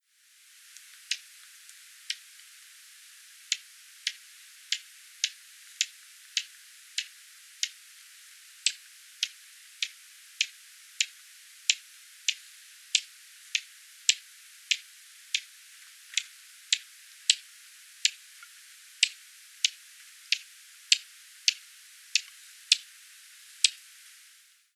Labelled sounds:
Grey-hooded Sierra Finch (Phrygilus gayi)
- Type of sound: call
- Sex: male
- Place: Minas de Paramillos, Villavicencio, Mendoza, Argentina
- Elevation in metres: 2800
- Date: 2018-09-17 09:00